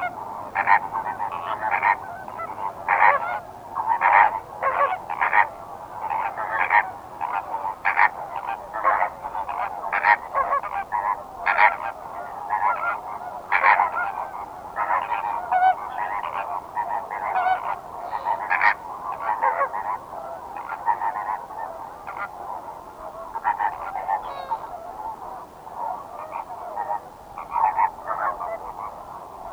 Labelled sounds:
Greater Flamingo (Phoenicopterus roseus)
- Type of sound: call